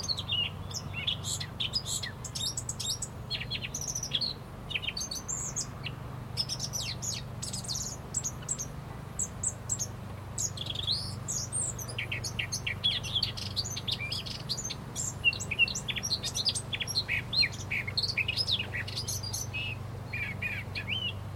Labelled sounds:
Eurasian Blackcap (Sylvia atricapilla)